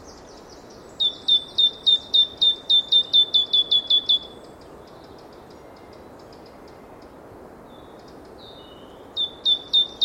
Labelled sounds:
Great Tit (Parus major)
- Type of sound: song
- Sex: male
- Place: Holy Vale, St Mary's, Isles of Scilly, England, United Kingdom
- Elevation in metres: 10
- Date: 2013-03-06 12:30
- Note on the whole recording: This bird was perched about 4 m above small stream on bare branches of tall Elm. Initially, it gave a more typical 3 note song (not recorded) before switching to this single note variation. Recording completely unedited